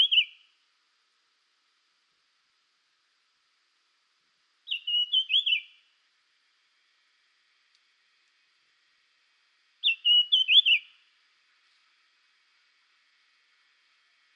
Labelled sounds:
Dusky Fulvetta (Schoeniparus brunneus)
- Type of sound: song